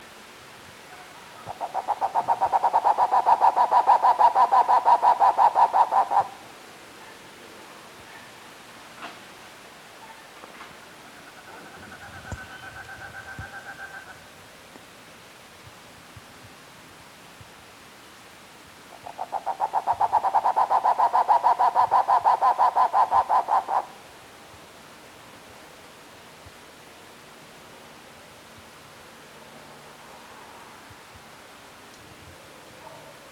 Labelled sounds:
Long-tufted Screech Owl (Megascops sanctaecatarinae)
- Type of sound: song
- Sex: female
- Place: Sao Francisco de Paula, Rio Grande do Sul, Brazil
- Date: 2005-08-03 21:00
- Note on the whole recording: ID certainty 100%. (Archiv. tape 379 side B track 41 seq. B)